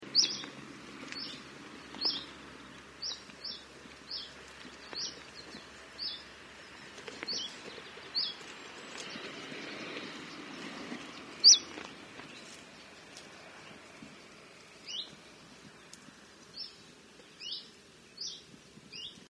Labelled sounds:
Common Chiffchaff (Phylloscopus collybita)
- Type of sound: call, song
- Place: Igualada, Anoia, Catalunya, Spain
- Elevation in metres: 320
- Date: 2017-03-10 12:16
- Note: 3-4 individuals. Sweeoo calls and some typical calls